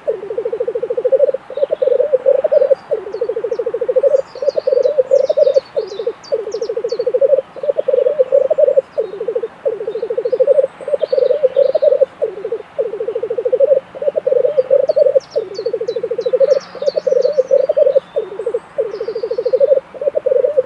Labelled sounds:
Black Grouse (Lyrurus tetrix)
- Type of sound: song